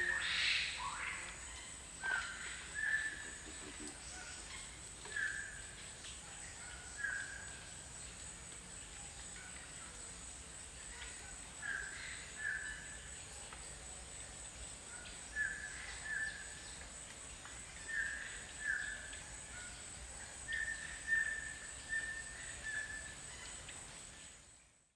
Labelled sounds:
White-crested Laughingthrush (Garrulax leucolophus)
- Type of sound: call